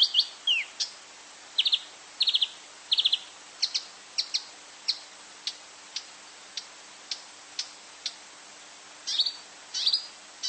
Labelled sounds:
Marsh Warbler (Acrocephalus palustris)
- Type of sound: song